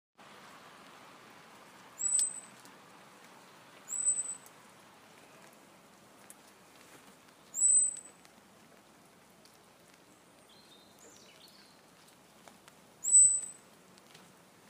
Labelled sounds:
Common Blackbird (Turdus merula)
- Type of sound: alarm call
- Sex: male
- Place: Burgage (SW-bound) (near Southwell), Nottinghamshire, England, United Kingdom
- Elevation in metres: 50
- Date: 2016-02-18 17:20